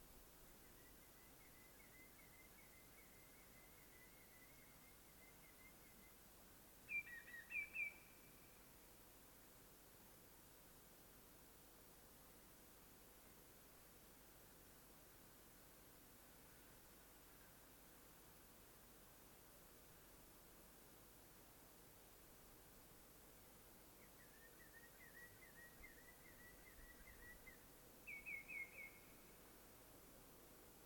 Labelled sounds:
Common Greenshank (Tringa nebularia)
- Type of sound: call
- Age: adult
- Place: Kinloch, Isle of Rum, Scotland, United Kingdom
- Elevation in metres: 10
- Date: 2021-04-15 04:36